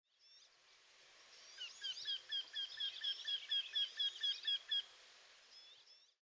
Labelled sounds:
Eurasian Wryneck (Jynx torquilla)
- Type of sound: song
- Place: San Emiliano, León, Spain
- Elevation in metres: 1300
- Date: 2021-06-29 10:30